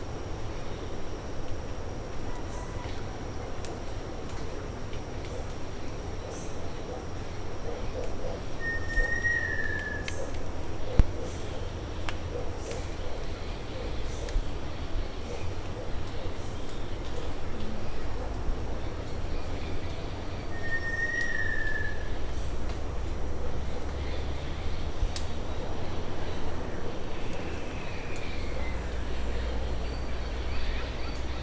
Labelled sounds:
Little Tinamou (Crypturellus soui)
- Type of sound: song